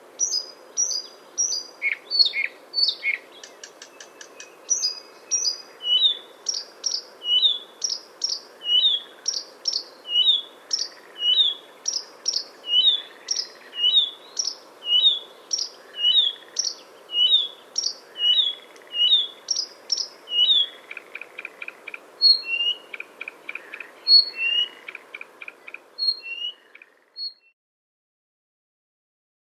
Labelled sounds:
Blyth's Reed Warbler (Acrocephalus dumetorum)
- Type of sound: song